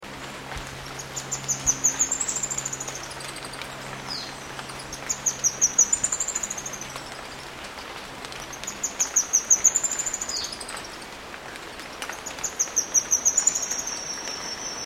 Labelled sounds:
Red-faced Spinetail (Cranioleuca erythrops)
- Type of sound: call
- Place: Altos del Maria, Panama
- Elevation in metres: 1000
- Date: 2009-02-26 8:00